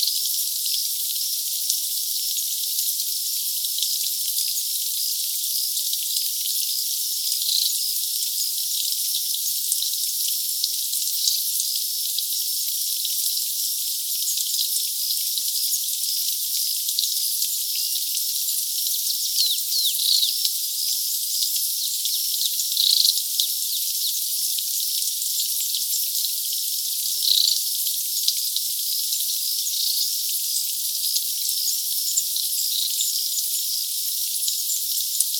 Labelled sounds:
Cinnamon Bracken Warbler (Bradypterus cinnamomeus)
- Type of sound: call